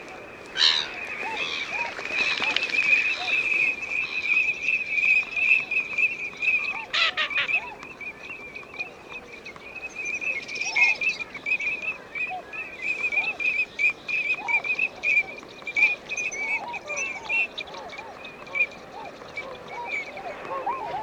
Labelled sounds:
Eurasian Teal (Anas crecca)
- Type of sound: call, song
- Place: Arrondissement de Bar-sur-Aube (near Radonvilliers), Aube, Grand Est, France
- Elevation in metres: 140
- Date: 2022-01-01 08:00